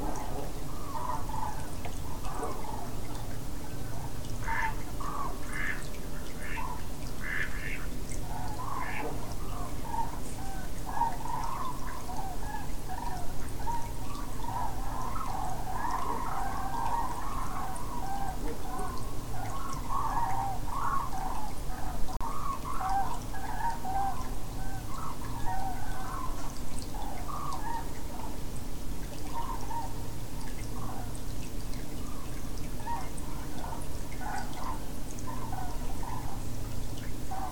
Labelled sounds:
Common Crane (Grus grus)